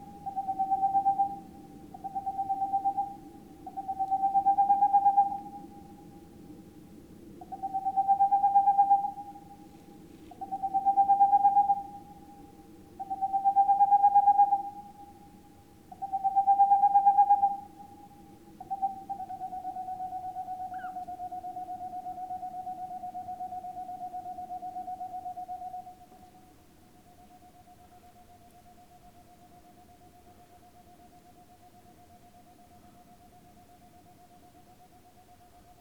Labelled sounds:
Boreal Owl (Aegolius funereus)
- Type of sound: call, song
- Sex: female, male
- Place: Gmina Gródek (near Królowe Stojło), białostocki, Podlaskie Voivodeship, Poland
- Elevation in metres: 160
- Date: 2014-04-18 03:30
- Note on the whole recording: Male from nest hole, famale call in 00:20